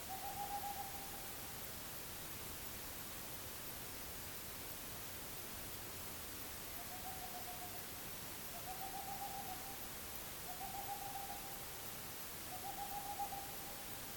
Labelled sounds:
Boreal Owl (Aegolius funereus)